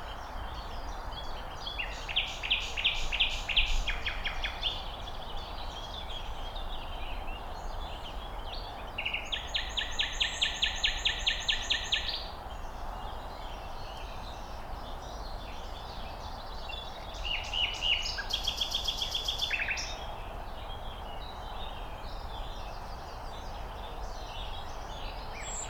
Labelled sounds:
Common Nightingale (Luscinia megarhynchos)
- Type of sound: song